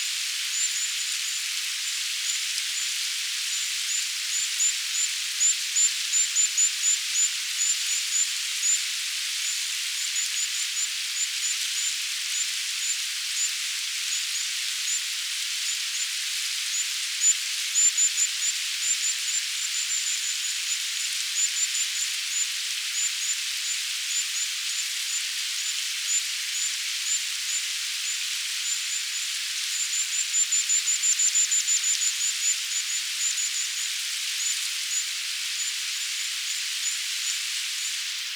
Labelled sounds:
Brown Dipper (Cinclus pallasii)
- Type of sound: begging call